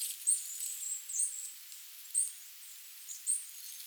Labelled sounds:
Eurasian Nuthatch (Sitta europaea)
- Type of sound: call, flight call
- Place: Augan, Morbihan, Bretagne, France
- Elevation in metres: 60
- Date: 2020-11-22 13:30